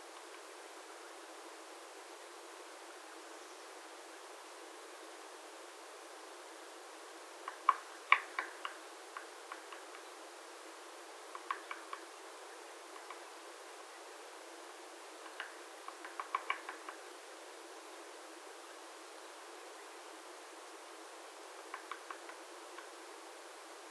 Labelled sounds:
Great Spotted Woodpecker (Dendrocopos major)